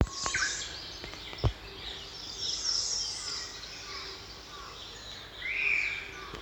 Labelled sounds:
Ijima's Leaf Warbler (Phylloscopus ijimae)
- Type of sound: song
- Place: Tairoji Ike, Miyakejima, Tokyo, Japan
- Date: 2017-05-29 09:10